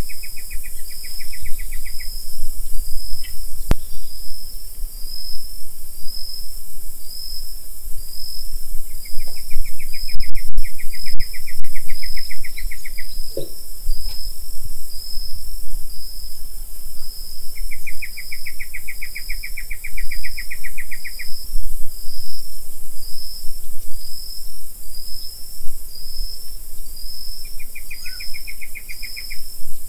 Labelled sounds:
Black-hooded Antwren (Formicivora erythronotos)
- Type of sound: song